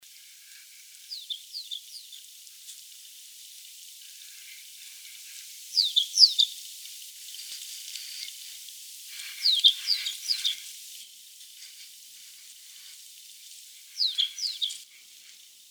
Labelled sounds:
New Zealand Pipit (Anthus novaeseelandiae)
- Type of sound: song
- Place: Tongariro National Park, Ruapehu District, Manawatu-Wanganui, New Zealand
- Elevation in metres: 1600
- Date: 2015-11-23 07:00
- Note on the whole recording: Natural song from an individual perched on rocks in the alpine zone. Wind (and heavy breathing on my part) edited out. Pulled from video